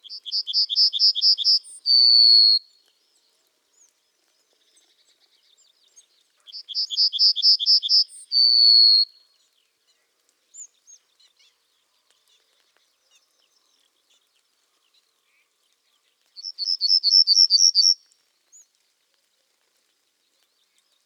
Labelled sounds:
Pine Bunting (Emberiza leucocephalos)
- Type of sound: song
- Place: Kabansky District, Buryatiya Republits, Russian Federation
- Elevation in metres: 460
- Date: 2019-06-22 05:00